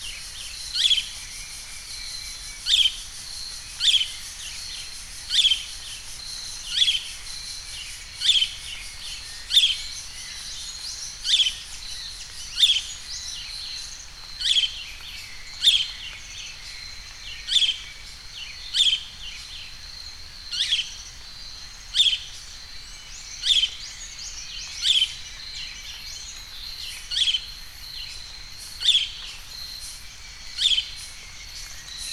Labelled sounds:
Boat-billed Flycatcher (Megarynchus pitangua)
- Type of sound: dawn song
- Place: Boa Nova humid area, Bahia, Brazil
- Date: 2004-02-05 05:00
- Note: ID certainty 100%. (Archiv. tape 307 side A track 44 seq. A)